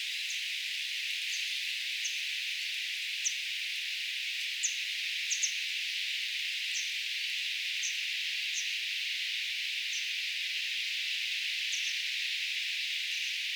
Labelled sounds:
Grey Wagtail (Motacilla cinerea)
- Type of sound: call
- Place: Baikal Ringing Station, Tankhoy, Irkutsk, Russian Federation
- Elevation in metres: 440
- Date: 2018-05-19 05:57